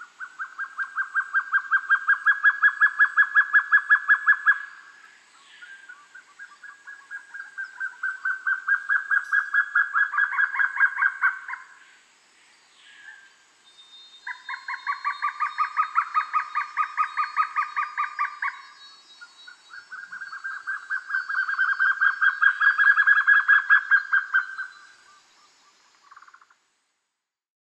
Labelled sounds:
Guianan Trogon (Trogon violaceus)
- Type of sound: song